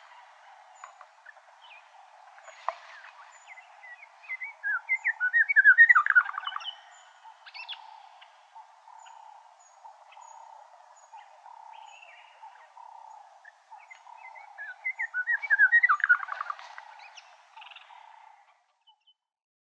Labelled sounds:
Rockrunner (Achaetops pycnopygius)
- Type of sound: song